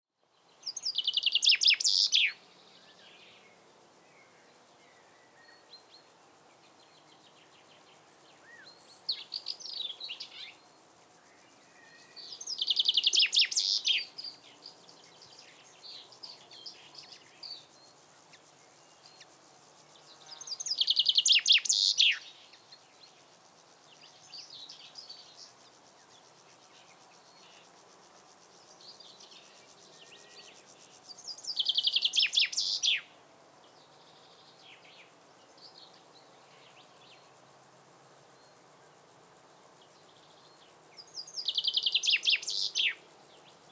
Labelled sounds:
Common Chaffinch (Fringilla coelebs)
- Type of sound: song
- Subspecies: transcaspia
- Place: Darkesh, Maneh Va Samalqan, North Khorasan Province, Iran
- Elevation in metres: 1500
- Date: 2022-04-29 10:45
- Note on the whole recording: Same bird as XC743602 and XC743606. High-pass filtered. sd702 + me66